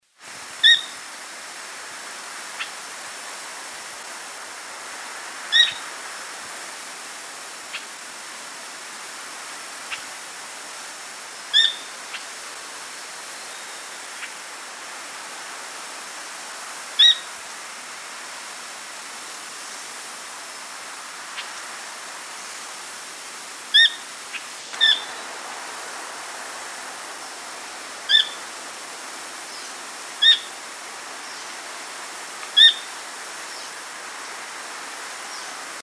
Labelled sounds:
Mouse-colored Tapaculo (Scytalopus speluncae)
- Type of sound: song
- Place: Itatiaia National Park. Agulhas Negras road, Brazil
- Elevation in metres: 2100
- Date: 1997-05-09 09:25